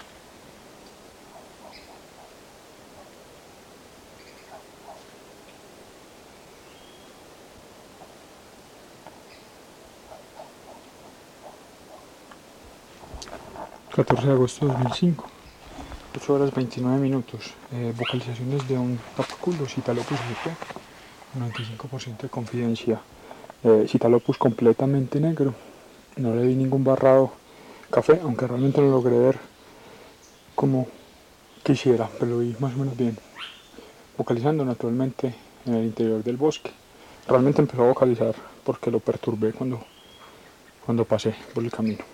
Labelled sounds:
Blackish Tapaculo (Scytalopus latrans)
- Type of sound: call